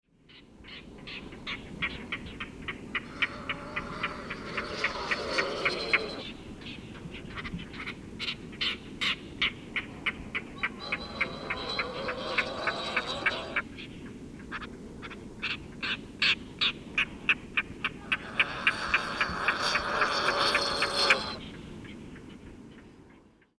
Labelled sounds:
Wood Snipe (Gallinago nemoricola)
- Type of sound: parades
- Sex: male
- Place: Khangchendzonga National Park, West Sikkim, Sikkim, India
- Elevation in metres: 4100
- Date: 2003-05-07 05:00